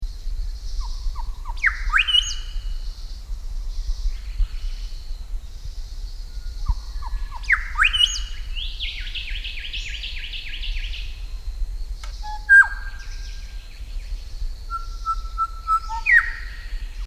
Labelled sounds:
Grey Shrikethrush (Colluricincla harmonica)
- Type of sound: song
- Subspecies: harmonica
- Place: Kaban, QLD, Australia
- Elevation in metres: 950
- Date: 2011-12-06 7:00